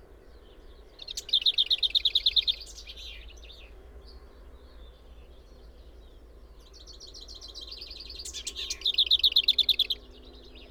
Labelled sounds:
Lesser Whitethroat (Curruca curruca)
- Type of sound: song